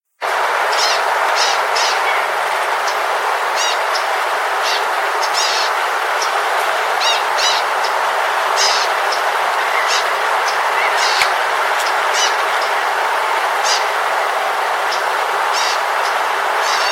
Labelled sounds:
House Wren (Troglodytes aedon)
- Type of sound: alarm call
- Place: South Padre Island Convention Center, South Padre Island, Cameron County, Texas, United States
- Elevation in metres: 0
- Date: 2015-01-29 14:00
- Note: Amplification, low and high-pass filters used in Audacity